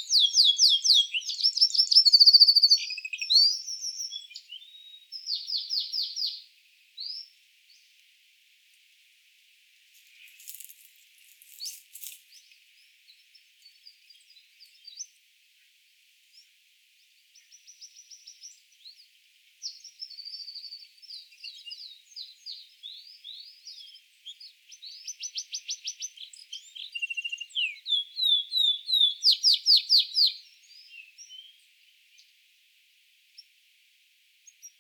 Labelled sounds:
Atlantic Canary (Serinus canaria)
- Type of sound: song